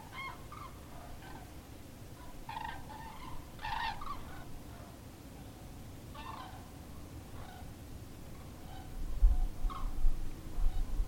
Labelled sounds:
Common Crane (Grus grus)
- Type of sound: nocturnal flight call